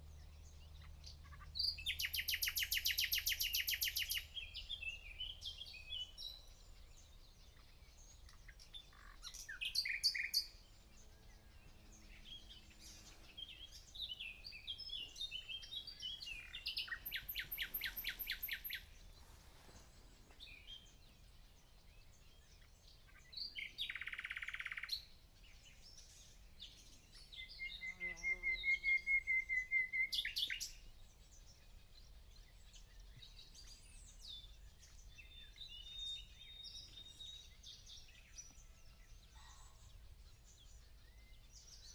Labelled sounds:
Common Nightingale (Luscinia megarhynchos)
- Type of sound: song